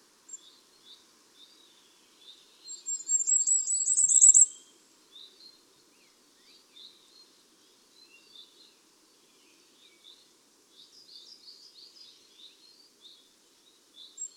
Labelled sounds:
Common Firecrest (Regulus ignicapilla)
- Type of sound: song